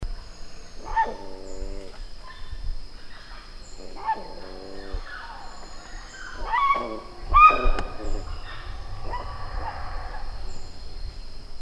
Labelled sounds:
Crested Guan (Penelope purpurascens)
- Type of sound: call
- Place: Chan Chich lodge, Belize
- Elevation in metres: 140
- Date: 2019-03-03 06:08